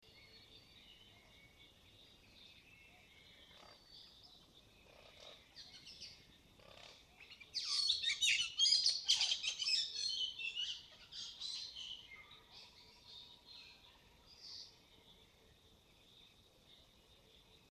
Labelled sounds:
Blue Whistling Thrush (Myophonus caeruleus)
- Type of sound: flight call
- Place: 20th Mile, Pedong, West Bengal, India
- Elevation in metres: 1700
- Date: 2016-06-01 13:30